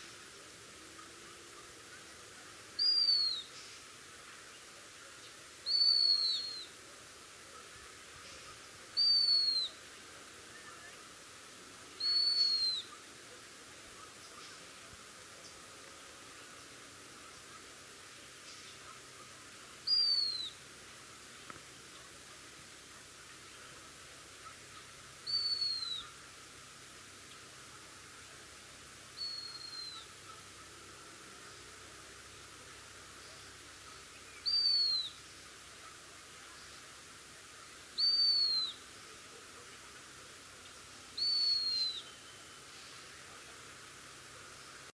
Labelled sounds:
Patagonian Tyrant (Colorhamphus parvirostris)
- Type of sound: call